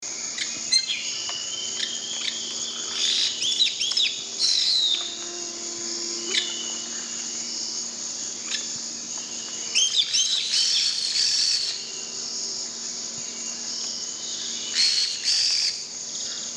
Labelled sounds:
Black-headed Parrot (Pionites melanocephalus)
- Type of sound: call
- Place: Explorama Lodge, Peru
- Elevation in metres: 100
- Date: 2004-08-07